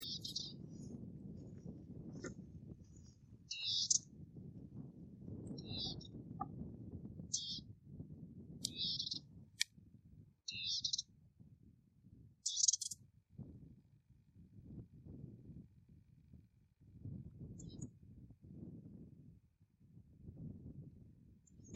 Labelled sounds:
Dartford Warbler (Curruca undata)
- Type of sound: alarm call
- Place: Favignana, Province of Trapani, Sicily, Italy
- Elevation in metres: 460
- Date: 2012-06-25 11:30